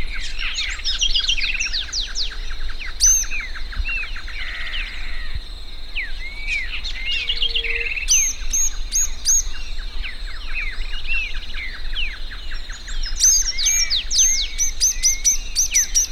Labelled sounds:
House Wren (Troglodytes aedon)
- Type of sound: song